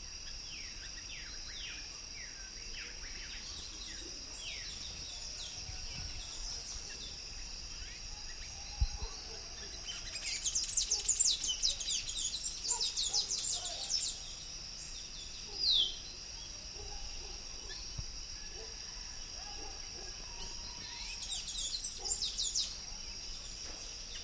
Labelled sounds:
Palm Tanager (Thraupis palmarum)
- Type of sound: song